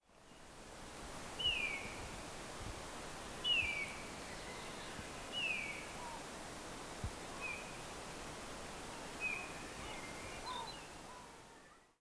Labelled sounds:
Azores Bullfinch (Pyrrhula murina)
- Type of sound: call
- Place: Azores, Portugal
- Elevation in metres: 700
- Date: 2015-07-04 20:30